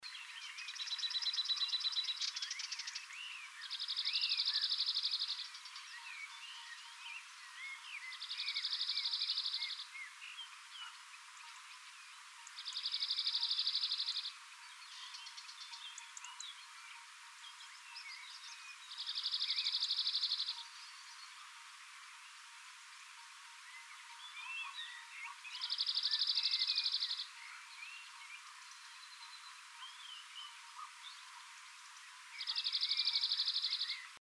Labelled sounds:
Cirl Bunting (Emberiza cirlus)
- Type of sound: song
- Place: Ervedal, Avis, Portalegre, Portugal
- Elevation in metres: 200
- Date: 2019-02-13 18:30
- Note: Editing: High-pass filter, cutoff frequency 1kHz, some amplification. Equipment: Olympus LS-12 digital recorder with Audio-technica ATR 6550 shotgun